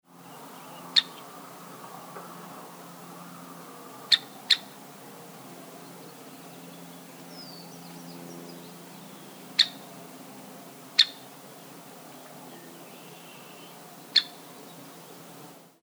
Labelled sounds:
Red-winged Blackbird (Agelaius phoeniceus)
- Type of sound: call
- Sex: male
- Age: adult
- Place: Réserve nationale de faune du lac Saint-François, Le Haut-Saint-Laurent, Québec, Canada
- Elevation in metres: 50
- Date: 2019-06-08 15:58